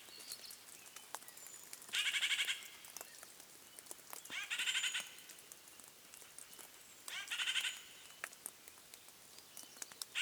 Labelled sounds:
White-winged Grosbeak (Mycerobas carnipes)
- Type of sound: call